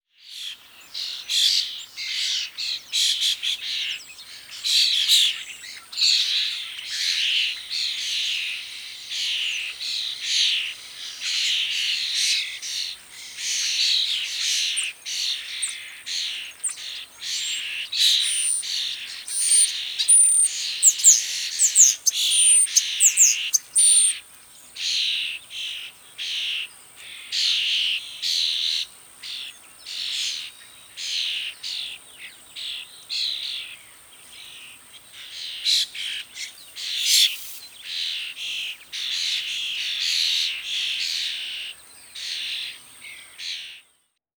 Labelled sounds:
Common Starling (Sturnus vulgaris)
- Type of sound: begging call
- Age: juvenile
- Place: Mother Grundy Truck Trail, Jamul, San Diego County, California, United States
- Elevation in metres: 800
- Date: 2024-04-22 09:58
- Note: 1/2 dozen begging juveniles following adults